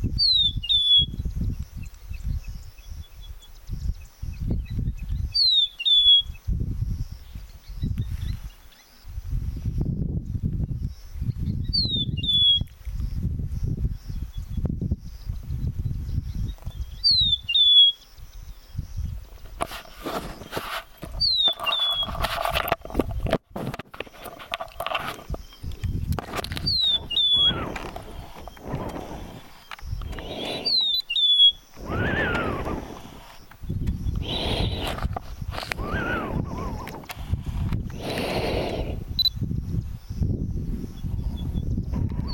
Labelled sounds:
Rufous-naped Lark (Mirafra africana)